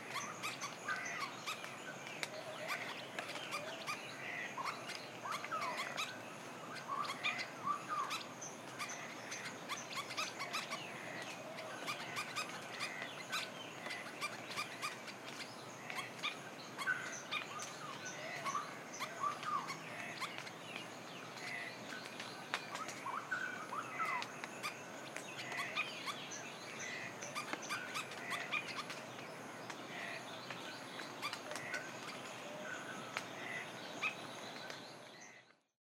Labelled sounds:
Blue-naped Chlorophonia (Chlorophonia cyanea)
- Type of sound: call, song
- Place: Salesópolis, São Paulo, Brazil
- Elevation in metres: 1200
- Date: 2016-10-31 07:30